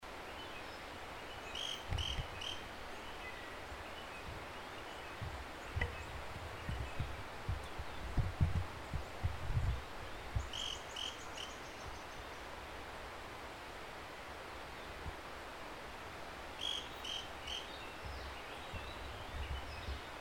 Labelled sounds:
Scale-crested Pygmy Tyrant (Lophotriccus pileatus)
- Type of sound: song
- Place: Rioja Province, San Martín, Peru
- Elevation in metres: 1700
- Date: 2016-12-11 07:30